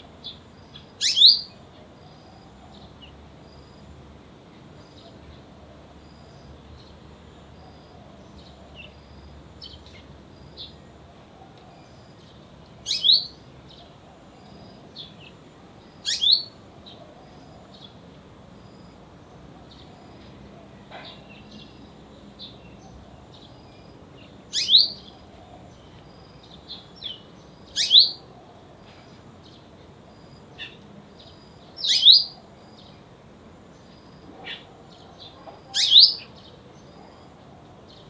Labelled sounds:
Brown-throated Sunbird (Anthreptes malacensis)
- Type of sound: song